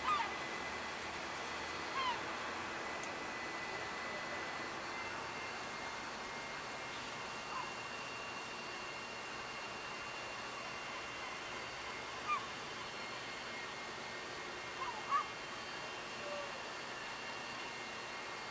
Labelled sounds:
American Herring Gull (Larus smithsonianus)
- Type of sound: call
- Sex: female, male
- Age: juvenile
- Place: Bay End Marina, Brooklyn, New York, United States
- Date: 2012-04-15 14:30
- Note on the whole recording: A few gulls around the marina. At end a couple engage in a long call. Juveniles also present